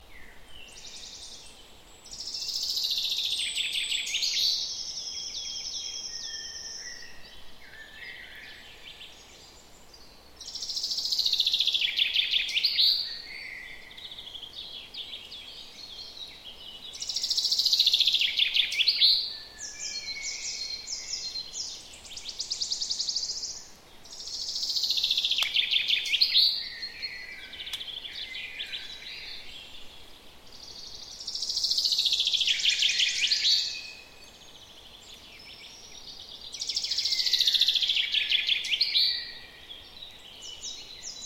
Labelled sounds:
Common Chaffinch (Fringilla coelebs)
- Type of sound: song
- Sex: male
- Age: adult
- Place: Quinçay, Vienne, Nouvelle-Aquitaine, France
- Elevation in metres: 120
- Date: 2020-04-17 07:30
- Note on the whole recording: Mixed forest (mainly oaks)